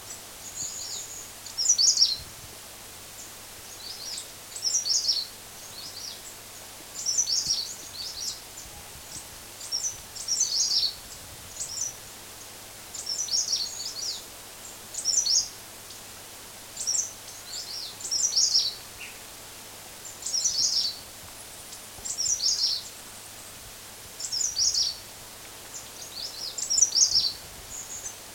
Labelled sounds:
Grey-hooded Warbler (Phylloscopus xanthoschistos)
- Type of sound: call, song
- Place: Godawari, Lalitpur, Bagmati Province, Nepal
- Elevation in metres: 1900
- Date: 1986-12-26 14:00
- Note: A few birds in low stature oak-chestnut forest at 1900m